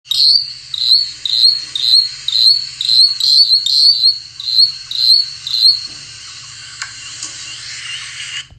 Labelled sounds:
Dalat Bush Warbler (Locustella idonea)
- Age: adult
- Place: Tuyen lam lake, Dalat Plateau, Vietnam
- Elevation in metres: 1600
- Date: 2022-03-29 14:30